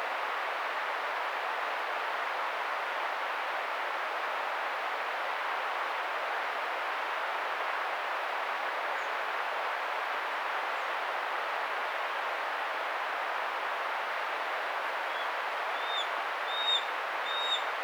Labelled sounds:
Harris's Hawk (Parabuteo unicinctus)